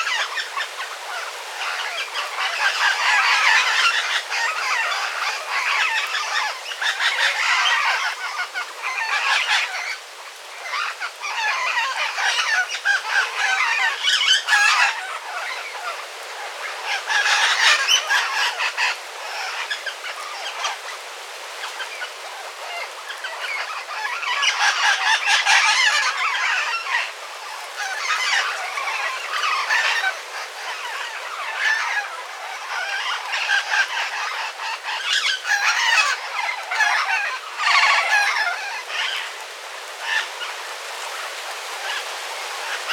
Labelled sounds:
Cuban Amazon (Amazona leucocephala)
- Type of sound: song